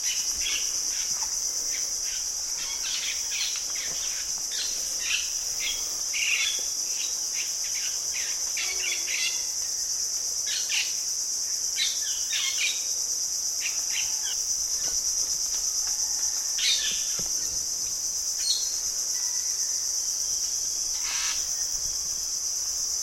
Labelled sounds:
Asian Glossy Starling (Aplonis panayensis)
- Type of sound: call
- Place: Mantanani Resort, Pulau Mantanani Besar, Sabah, Borneo, Malaysia
- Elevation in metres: 20
- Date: 2013-08-27 07:30